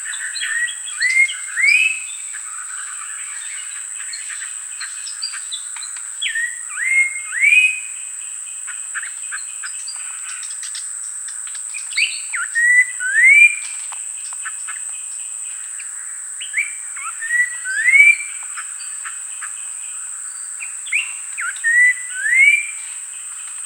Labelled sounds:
Tanzanian Illadopsis (Illadopsis distans)
- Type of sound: call, song
- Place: Jozani Forest NP, Kusini, Unguja South Region, Tanzania
- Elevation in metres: 20
- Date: 2021-01-08 07:04